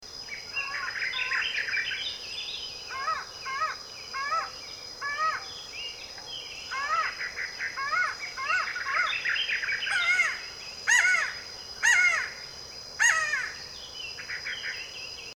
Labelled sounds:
Racket-tailed Roller (Coracias spatulatus)
- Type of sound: song
- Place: Mwekera Forestry College, Kitwe, Copperbelt, Zambia
- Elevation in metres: 1200
- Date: 2023-10-14